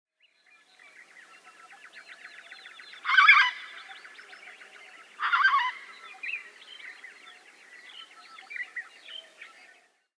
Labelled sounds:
Major Mitchell's Cockatoo (Lophochroa leadbeateri)
- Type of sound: call
- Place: White Cliffs, Central Darling Shire Council, New South Wales, Australia
- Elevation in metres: 160
- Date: 2019-08-25 07:00